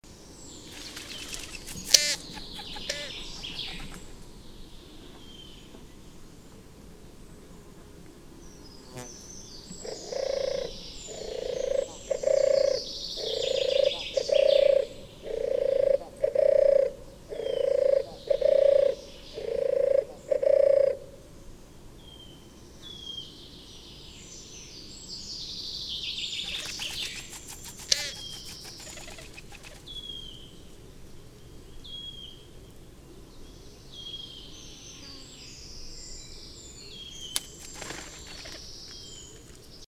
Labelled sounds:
European Turtle Dove (Streptopelia turtur)
- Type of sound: flight call, song, wing beats
- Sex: male
- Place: Gmina Ełk (near Ełk), ełcki, warmińsko-mazurskie, Poland
- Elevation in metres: 130
- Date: 2016-06-25 06:00
- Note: Location not exact